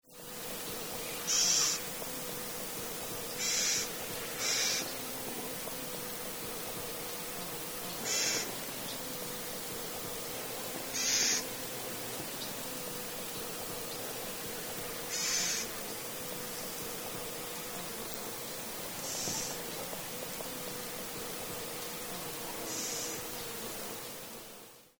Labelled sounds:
White-lored Gnatcatcher (Polioptila albiloris)
- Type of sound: call
- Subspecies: albiloris
- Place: Motagua Valley, Guatemala
- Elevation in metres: 500
- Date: 2011-01-16 09:00
- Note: Dry tropical forest scrub